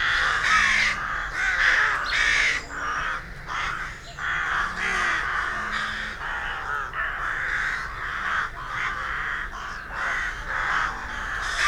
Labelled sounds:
Rook (Corvus frugilegus)